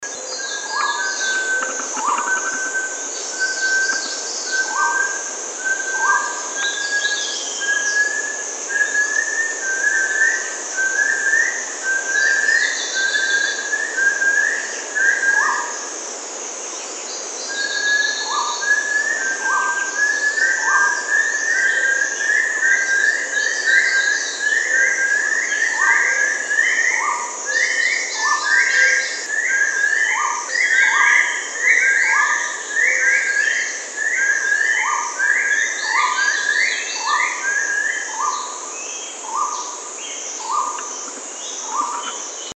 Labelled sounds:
Rufous-throated Partridge (Arborophila rufogularis)
- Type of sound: call
- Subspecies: annamensis
- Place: Trail to Mt Bidoup peak, Dalat, Vietnam
- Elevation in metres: 1900
- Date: 2014-03-05 10:44
- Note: Same birds as XC199860. [The birds were only seen briefly and I am fairly confident that they were Rufous-throated Partridge, based on the tone of the calls . However, Bar-backed Partridge was also seen in the vicinity, lower down the mountain]